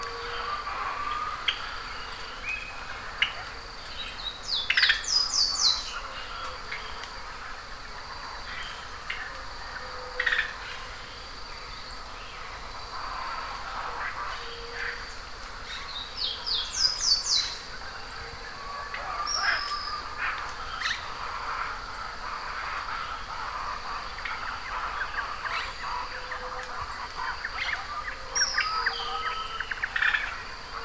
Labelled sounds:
Rusty-fronted Tody-Flycatcher (Poecilotriccus latirostris)
- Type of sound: call, song
- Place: Pantanal, Porto Jofre area, Mato Grosso, Brazil
- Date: 2005-07-29 08:15
- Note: ID certainty 100%. (Archiv. tape 377 side A track 34 seq. B)